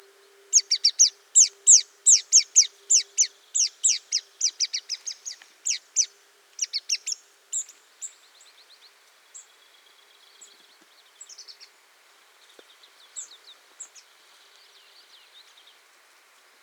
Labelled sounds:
Olive-backed Pipit (Anthus hodgsoni)
- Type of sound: call, flight call
- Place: Slyudyansky District, Irkutskaya oblast, Russian Federation
- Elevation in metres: 500
- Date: 2019-06-26 05:00